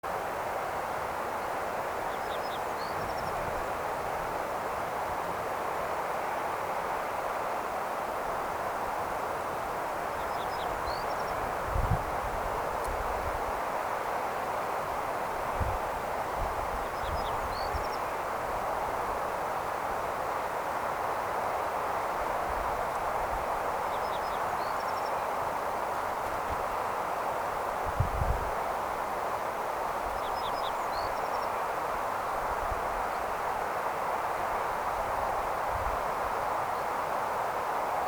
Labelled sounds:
Little Bunting (Emberiza pusilla)
- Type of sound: song
- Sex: male
- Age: adult
- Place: Momskiy Natsional'nyy Ulus, Sakha Republic, Russian Federation
- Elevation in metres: 1200
- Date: 2021-06-27 08:00